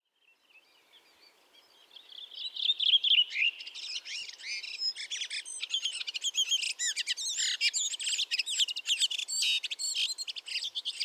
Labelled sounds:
Redwing (Turdus iliacus)
- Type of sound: song
- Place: Sandvika, Lierne, Trøndelag, Norway
- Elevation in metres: 480
- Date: 2021-05-12 12:00